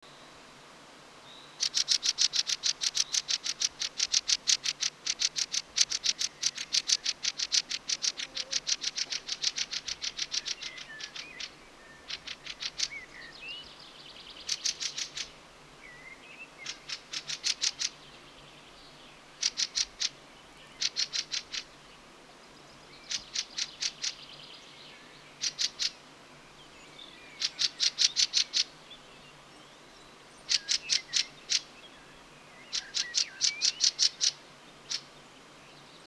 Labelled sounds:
Fieldfare (Turdus pilaris)
- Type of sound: call
- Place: Voulaines-les-Templiers, Côte-d'Or, Burgandy, France
- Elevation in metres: 280
- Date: 1993-05-31 10:30